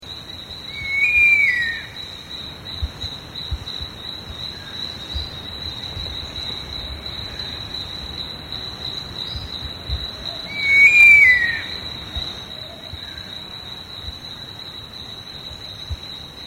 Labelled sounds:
Scaled Fruiteater (Ampelioides tschudii)
- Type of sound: Song
- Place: Serranía Cuchilla, Pilón Lajas Biosphere Reserve, Beni, Bolivia
- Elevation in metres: 500
- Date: 1998-10-22 7:07
- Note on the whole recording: At 885 m. LNS #101819